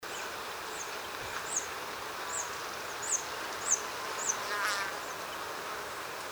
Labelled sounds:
Hawfinch (Coccothraustes coccothraustes)
- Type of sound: flight call
- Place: Riera de Pierola, L'Anoia, Catalunya, Spain
- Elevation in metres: 320
- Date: 2017-11-17 13:30